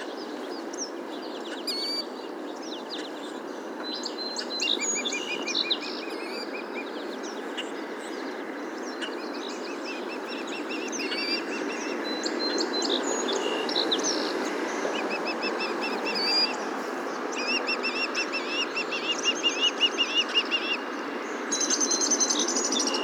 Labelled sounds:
Western Osprey (Pandion haliaetus)